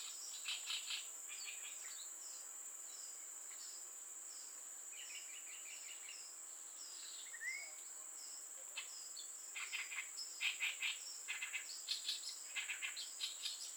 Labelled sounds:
Oriental Reed Warbler (Acrocephalus orientalis)
- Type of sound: song